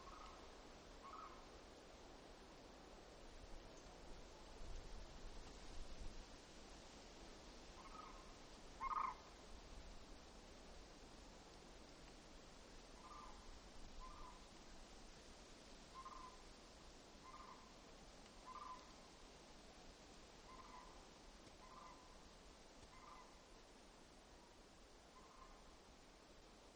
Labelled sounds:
Sandhill Crane (Antigone canadensis)
- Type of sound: call